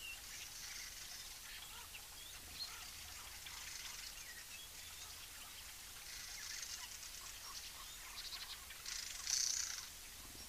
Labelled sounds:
Mistle Thrush (Turdus viscivorus)